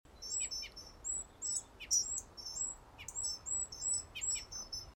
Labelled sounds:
Red Crossbill (Loxia curvirostra)
- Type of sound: alarm call
- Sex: female
- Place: Eurabol, Cataibh, Na Gàidhealtachd, Scotland, United Kingdom
- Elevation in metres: 10
- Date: 2020-10-11 12:43
- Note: Excitement call in response to pishing